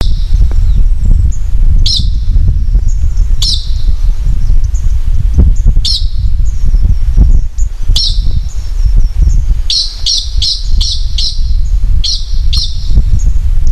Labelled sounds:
Yellow-billed Blue Magpie (Urocissa flavirostris)
- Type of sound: call
- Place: Gairibas, Singalila National Park, West Bengal, India., India
- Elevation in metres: 2530
- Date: 2011-03-27 09:59
- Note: The bird was on move from tree to tree. Recorded while on World Pheasant Association - India study trip on Status of Red-breasted Hill-Partridge